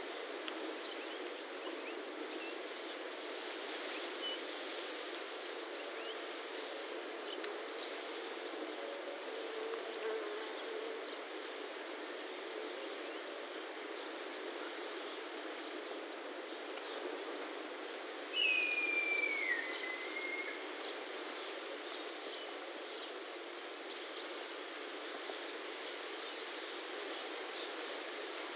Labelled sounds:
Red Kite (Milvus milvus)
- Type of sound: call